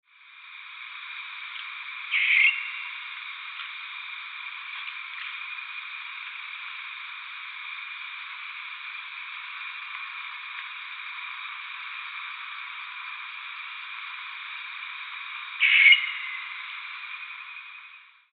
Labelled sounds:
American Barn Owl (Tyto furcata)
- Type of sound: call
- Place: Parque Natural Chicaque, Cundinamarca, Colombia
- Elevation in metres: 2200
- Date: 2014-02-17 09:00